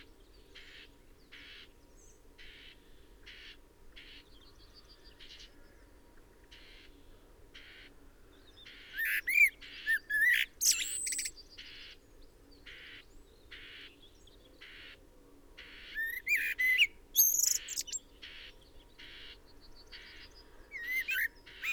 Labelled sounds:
Common Blackbird (Turdus merula)